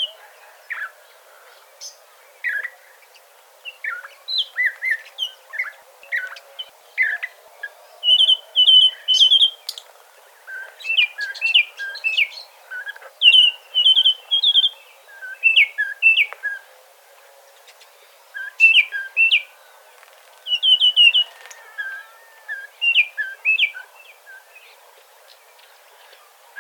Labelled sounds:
Spotted Palm Thrush (Cichladusa guttata)
- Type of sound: song